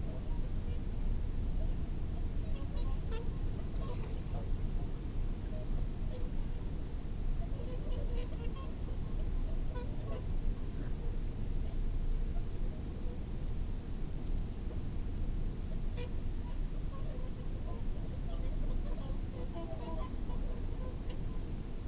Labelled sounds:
Whooper Swan (Cygnus cygnus)